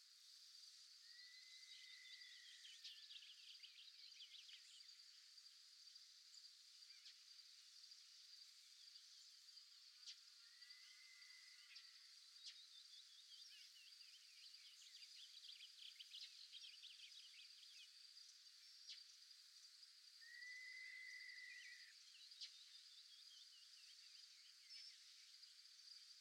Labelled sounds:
Montezuma Quail (Cyrtonyx montezumae)
- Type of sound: call